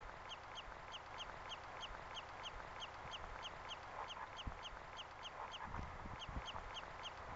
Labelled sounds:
Marsh Sandpiper (Tringa stagnatilis)
- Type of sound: alarm call
- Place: Novocheboksarsk, gorod Novocheboksarsk, Chuvashia, Russian Federation
- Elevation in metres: 60
- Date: 2013-08-09 07:30